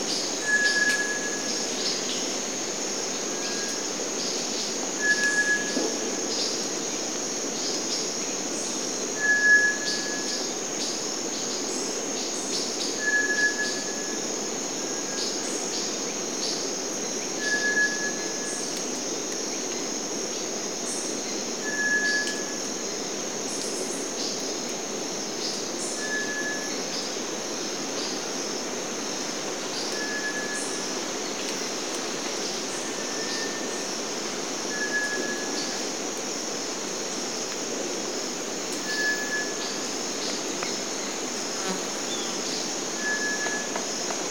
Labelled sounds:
Cinereous Tinamou (Crypturellus cinereus)
- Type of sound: song
- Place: Floresta Estadual Rio Preto-Jacundá, Machadinho d'Oeste, Rondônia, Brazil
- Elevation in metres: 80
- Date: 2018-07-25 09:00
- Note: In taller forest